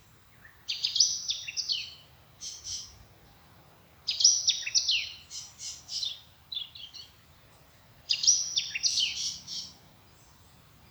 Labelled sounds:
Lemon-bellied Flyrobin (Microeca flavigaster)
- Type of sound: song
- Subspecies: flavigaster
- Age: adult
- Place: Lee Point, Darwin Municipality, Northern Territory, Australia
- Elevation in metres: 10
- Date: 2023-08-17 18:12